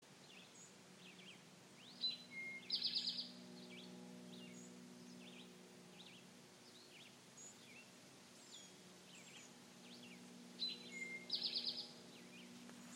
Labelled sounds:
Eastern Towhee (Pipilo erythrophthalmus)
- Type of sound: song
- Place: Hamilton, Hamilton Division, Ontario, Canada
- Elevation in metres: 220
- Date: 2019-07-07 18:00